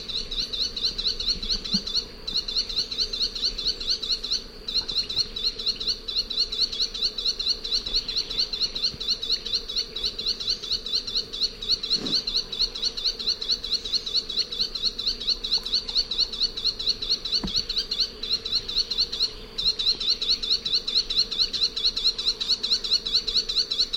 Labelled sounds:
Souimanga Sunbird (Cinnyris sovimanga)
- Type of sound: call
- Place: Diana, Antsiranana Province, Madagascar
- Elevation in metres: 1100
- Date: 2017-11-09 16:30